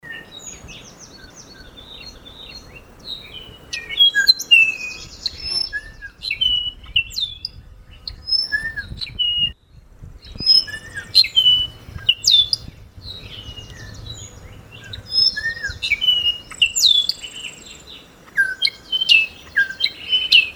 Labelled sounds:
Black Catbird (Melanoptila glabrirostris)
- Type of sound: song
- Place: S of Cozumel town, Cozumel Is., Quintana Roo, Mexico
- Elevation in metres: 10
- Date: 2018-05-14 13:00